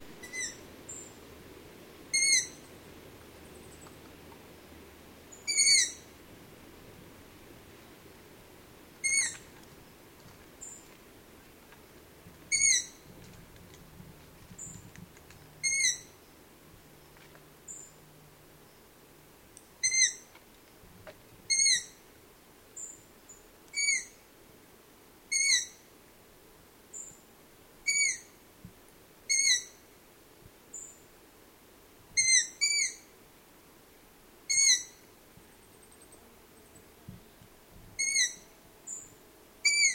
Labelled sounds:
Long-eared Owl (Asio otus)
- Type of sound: begging call
- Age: juvenile
- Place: Lake Hughes Road, Los Angeles County, California, United States
- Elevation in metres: 600
- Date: 2016-05-20 19:58
- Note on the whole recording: Fledgling begging calls recorded a few minutes after sunset. Recorded in thick trees along a riparian corridor with an active creek. Equipment: Sony PCM-M10, Sennheiser ME62, and a Telinga 22 inch parabola. Modifications to the file: None